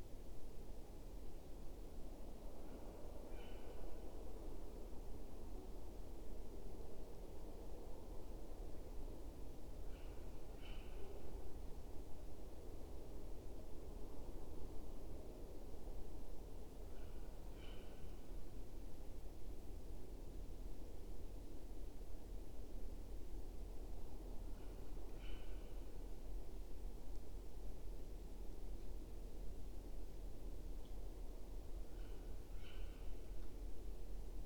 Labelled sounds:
Great Grey Owl (Strix nebulosa)
- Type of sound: song